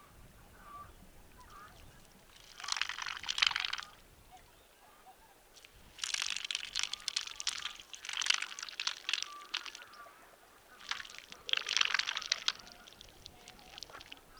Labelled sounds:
Baikal Teal (Sibirionetta formosa)
- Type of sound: call